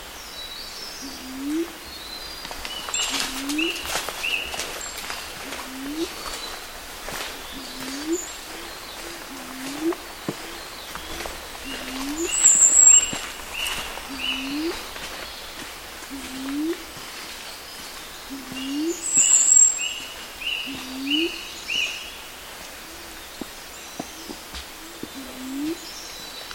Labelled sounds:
Red-eared Fruit Dove (Ptilinopus fischeri)
- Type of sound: song